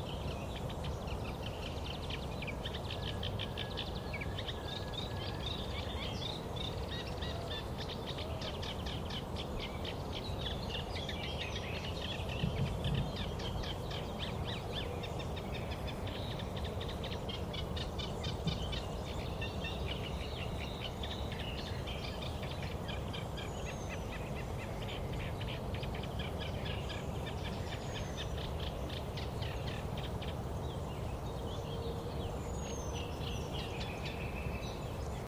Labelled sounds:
African Reed Warbler (Acrocephalus baeticatus)
- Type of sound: song